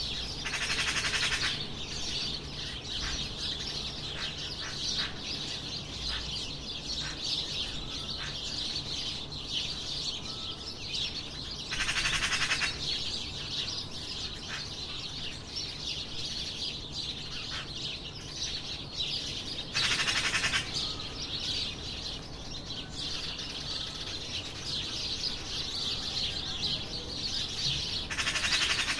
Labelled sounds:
Eurasian Magpie (Pica pica)
- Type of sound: call